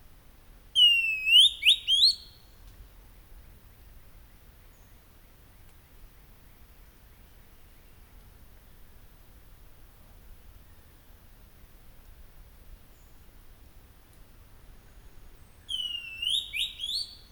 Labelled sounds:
Russet-winged Schiffornis (Schiffornis stenorhyncha)
- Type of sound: song
- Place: Pipeline Road, Soberania National Park, Panama
- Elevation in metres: 70
- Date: 2017-04-09 11:30